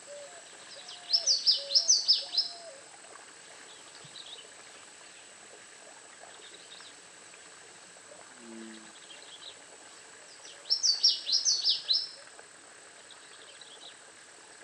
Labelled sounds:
Common Yellowthroat (Geothlypis trichas)
- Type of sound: song